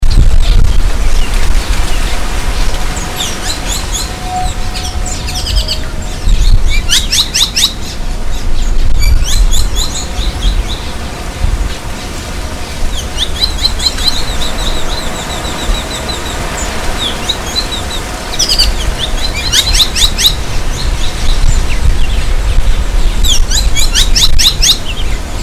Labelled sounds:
Carib Grackle (Quiscalus lugubris)
- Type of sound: song
- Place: Cabo de la Vela (Guajira), Colombia
- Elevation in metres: 50
- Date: 2005-07-26 08:00